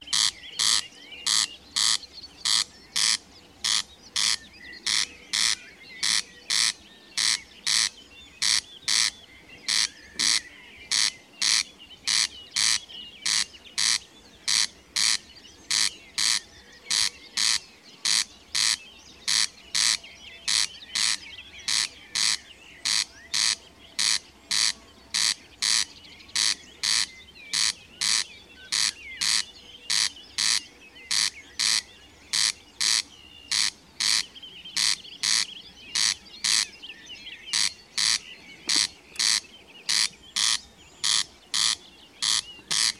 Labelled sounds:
Corn Crake (Crex crex)
- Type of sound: call
- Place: Weurt, Beuningen, Gelderland, Netherlands
- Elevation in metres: 10
- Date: 2018-06-13 05:00